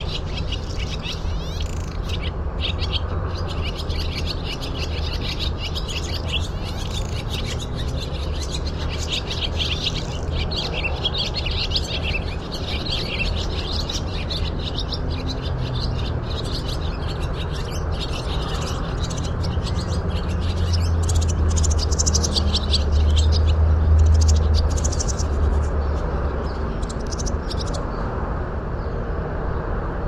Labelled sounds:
Barn Swallow (Hirundo rustica)
- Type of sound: call, song
- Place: Centro administrativo colonia diezmo, Colima, Colima, Colima, Mexico
- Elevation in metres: 600
- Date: 2016-05-18 07:00